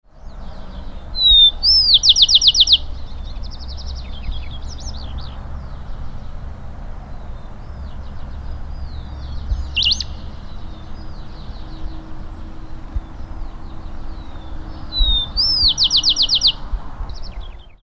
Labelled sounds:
Rufous-collared Sparrow (Zonotrichia capensis)
- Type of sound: song
- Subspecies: pulacayensis
- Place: Mollebamba, Cusco, Peru
- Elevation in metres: 3300
- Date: 2009-02-15 18:20